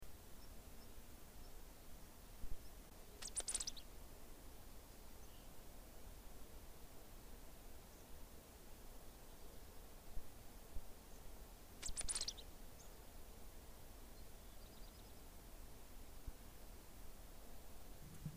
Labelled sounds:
Caucasian Grouse (Lyrurus mlokosiewiczi)
- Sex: female, male
- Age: juvenile
- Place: Teberda, Karachaevskiy rayon, Karachay-Cherkessia, Russian Federation
- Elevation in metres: 2400
- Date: 2014-05-09 06:00